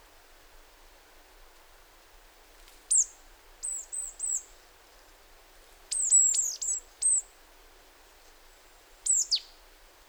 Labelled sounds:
Marsh Tit (Poecile palustris)
- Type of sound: call